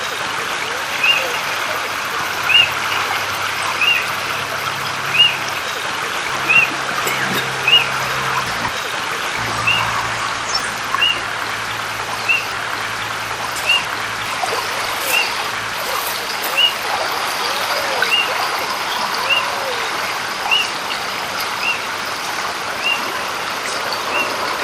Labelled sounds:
Chilean Elaenia (Elaenia chilensis)
- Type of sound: song
- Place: Abadiânia, Goiás, Rio capivari, Brazil
- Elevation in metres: 850
- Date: 2019-07-02 8:18